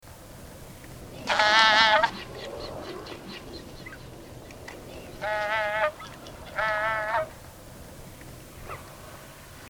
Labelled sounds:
Emperor Goose (Anser canagicus)
- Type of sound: call
- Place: Kougarok Road junction with Council Road, Nome Census Area, Alaska, United States
- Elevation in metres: 0
- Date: 2013-05-23 10:30
- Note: natural vocalizations; calls from one of a pair of birds flying over wet tundra